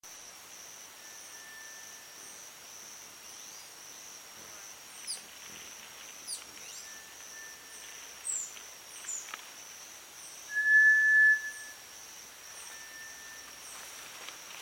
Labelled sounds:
Cinereous Tinamou (Crypturellus cinereus)
- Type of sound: song
- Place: Goiatins, Tocantins, Brazil
- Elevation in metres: 220
- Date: 2013-03-05 07:30
- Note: An Heliomaster longirostris came to check me out and quickly disapeared